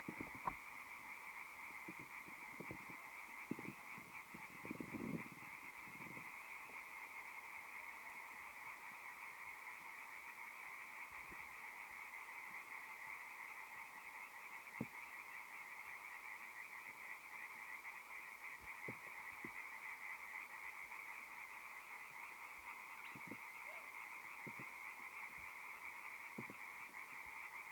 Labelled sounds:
Spotted Crake (Porzana porzana)
- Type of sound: song
- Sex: male
- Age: adult
- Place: Arrondissement d'Abbeville (near Port-le-Grand), Somme, Hauts-de-France, France
- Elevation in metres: 0
- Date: 2021-03-30 22:42